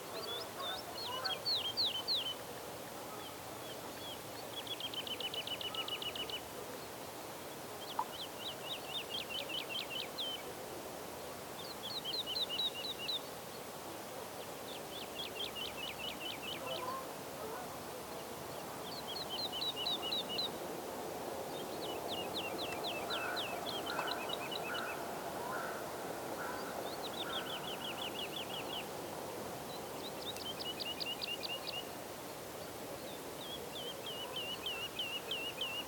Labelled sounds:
Woodlark (Lullula arborea)
- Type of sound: song
- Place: Kalmthout, Antwerpen, Vlaanderen, Belgium
- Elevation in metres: 30
- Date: 2018-09-30 00:00